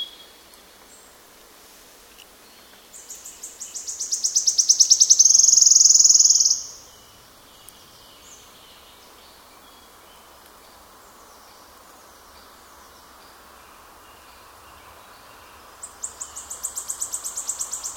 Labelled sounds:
Wood Warbler (Phylloscopus sibilatrix)
- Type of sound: song